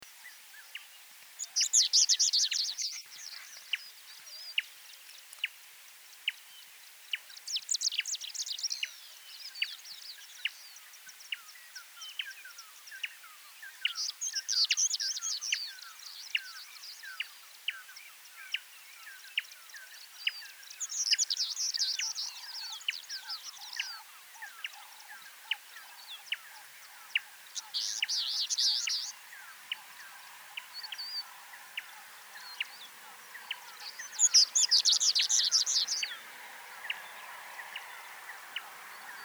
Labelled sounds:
Foxy Lark (Calendulauda alopex)
- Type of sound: high flight display
- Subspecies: intercedens
- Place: Lark Plains, nr Engikiret, Monduli, Arusha Region, Tanzania
- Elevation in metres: 1400
- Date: 2017-11-12 06:44
- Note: Over Acacia at edge of Lark Plains